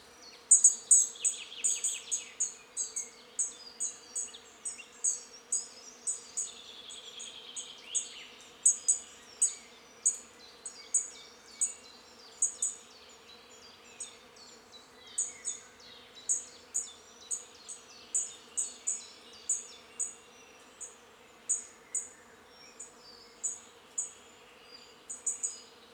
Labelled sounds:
Hawfinch (Coccothraustes coccothraustes)
- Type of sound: begging call